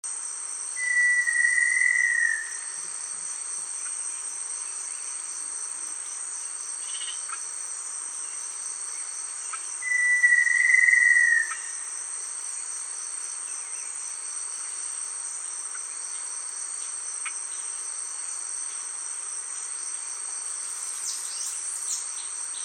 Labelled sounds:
Little Tinamou (Crypturellus soui)
- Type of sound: song
- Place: Serra dos Carajás. Grota Funda road, Brazil
- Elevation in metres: 240
- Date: 2002-02-03 17:38